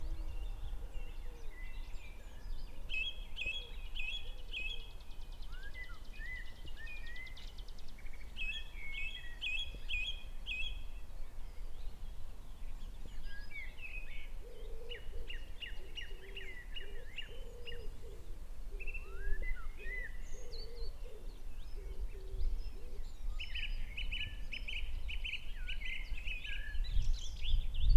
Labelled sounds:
Song Thrush (Turdus philomelos)
- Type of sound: song
- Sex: male
- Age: adult
- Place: Arrondissement d'Orléans (near Bou), Loiret, Centre-Val de Loire, France
- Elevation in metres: 100
- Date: 2023-04-22 20:30